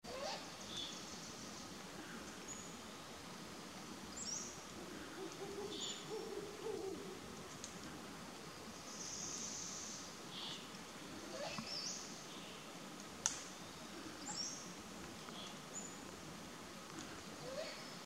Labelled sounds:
Great Horned Owl (Bubo virginianus)
- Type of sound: alarm call, song
- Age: adult
- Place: Errington, Nanaimo, British Columbia, Canada
- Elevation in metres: 220
- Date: 2022-05-15 08:00
- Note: Barking alarm calls, sounding a bit like a seal with one song phrase in the middle. A Raven was throwing sticks at it from 2-3 feet above. No modifications or filtering